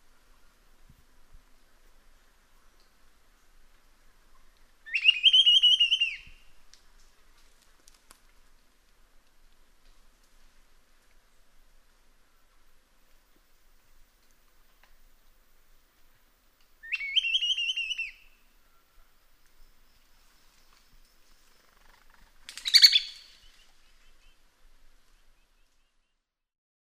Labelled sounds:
Bright-rumped Attila (Attila spadiceus)
- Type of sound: call